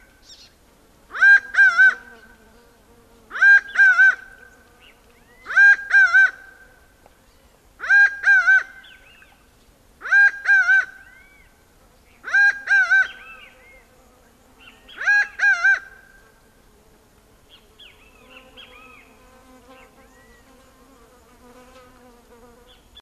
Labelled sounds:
Laughing Falcon (Herpetotheres cachinnans)
- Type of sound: Song